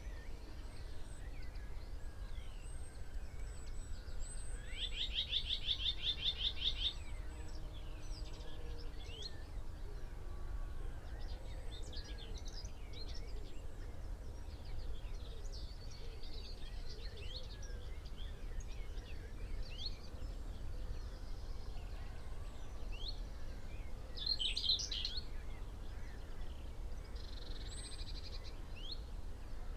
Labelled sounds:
Common Chiffchaff (Phylloscopus collybita)